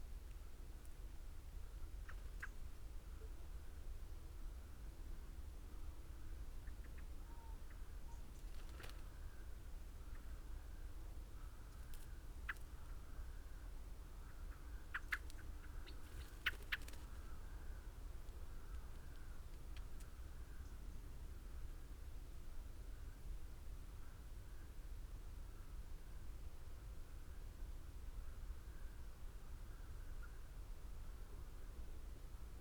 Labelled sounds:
Common Blackbird (Turdus merula)
- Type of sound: alarm call, call
- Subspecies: merula
- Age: adult
- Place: Ryedale District, North Yorkshire, England, United Kingdom
- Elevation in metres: 90
- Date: 2020-12-31 08:43